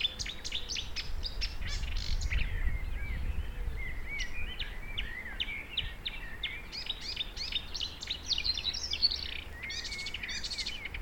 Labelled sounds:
Marsh Warbler (Acrocephalus palustris)